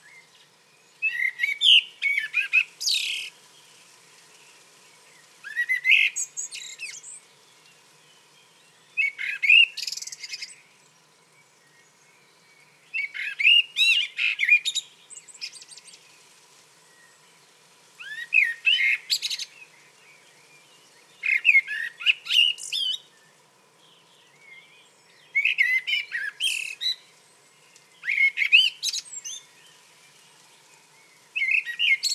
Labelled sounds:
Common Blackbird (Turdus merula)
- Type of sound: song